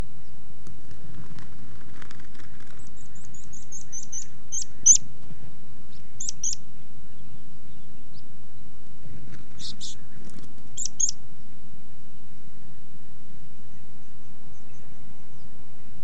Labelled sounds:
Meadow Pipit (Anthus pratensis)
- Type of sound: call, flight call
- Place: Tacumshane, Wexford, County Wexford, Ireland
- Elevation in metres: 0
- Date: 2022-03-25 07:30